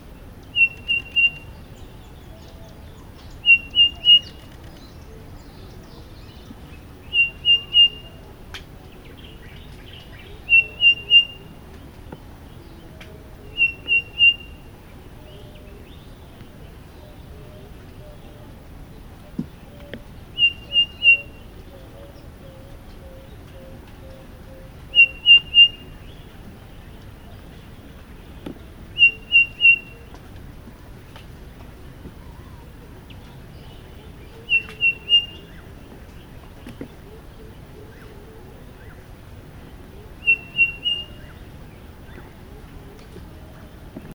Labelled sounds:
Orange-breasted Bushshrike (Chlorophoneus sulfureopectus)
- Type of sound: song